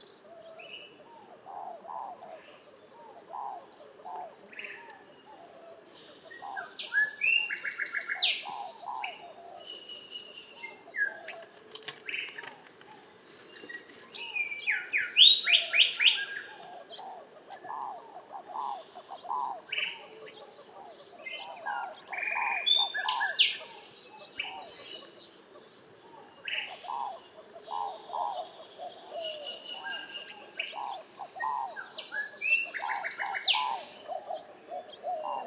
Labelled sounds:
Inca Dove (Columbina inca)